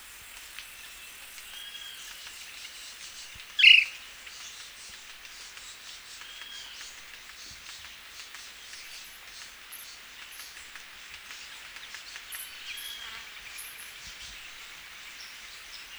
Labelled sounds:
Short-crested Flycatcher (Myiarchus ferox)
- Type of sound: call